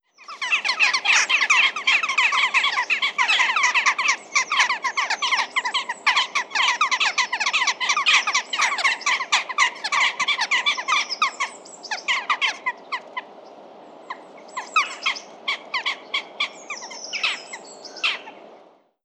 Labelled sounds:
Western Jackdaw (Coloeus monedula)
- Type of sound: call
- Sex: female, male
- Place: Baggböle, Umeå, Västerbottens län, Sweden
- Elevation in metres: 10
- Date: 2021-03-22 07:00
- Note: Birds competing for nest cavity in old aspen tree